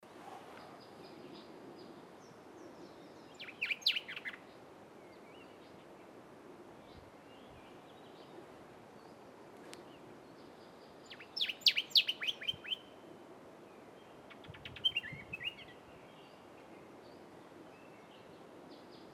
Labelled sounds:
Layard's Warbler (Curruca layardi)
- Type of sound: song
- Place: Willowmore, Western District, Eastern Cape, South Africa
- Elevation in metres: 1000
- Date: 2017-09-15 07:00
- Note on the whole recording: Bird seen singing while foraging in shrubs beside a dry river bed in early spring in the dry season